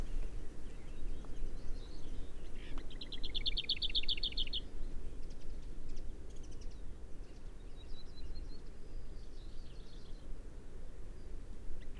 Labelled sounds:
Lesser Whitethroat (Curruca curruca)
- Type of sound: song
- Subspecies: curruca
- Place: Ryedale District (near Helperthorpe), North Yorkshire, England, United Kingdom
- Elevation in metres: 80
- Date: 2023-05-04 07:55